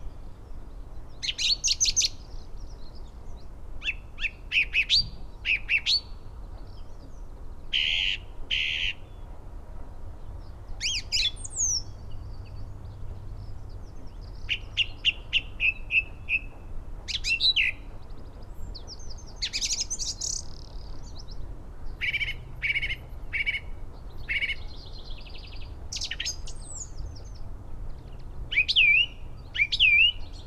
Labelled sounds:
Song Thrush (Turdus philomelos)
- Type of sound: song